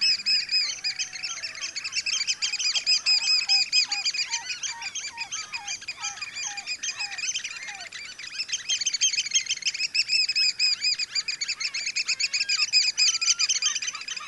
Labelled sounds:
Eurasian Oystercatcher (Haematopus ostralegus)
- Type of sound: flight call